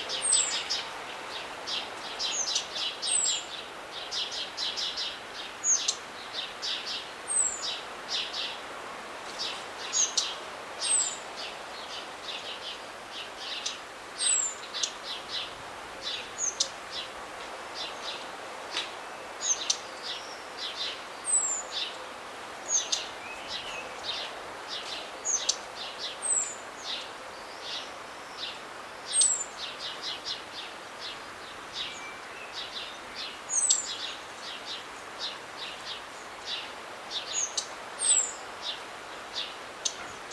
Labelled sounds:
Mediterranean Flycatcher (Muscicapa tyrrhenica)
- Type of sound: call